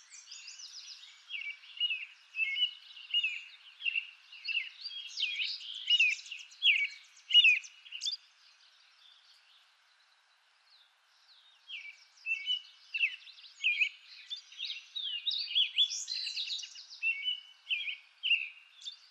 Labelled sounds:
American Robin (Turdus migratorius)